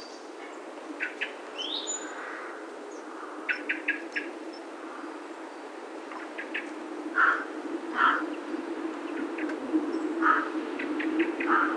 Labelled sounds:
Great Tit (Parus major)
- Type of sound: call